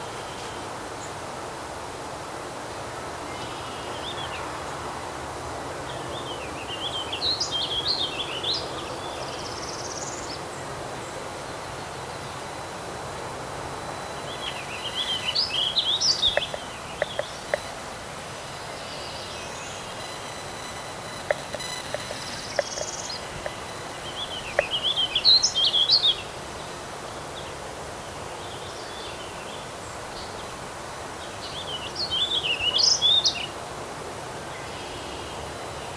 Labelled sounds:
Warbling Vireo (Vireo gilvus)
- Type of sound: song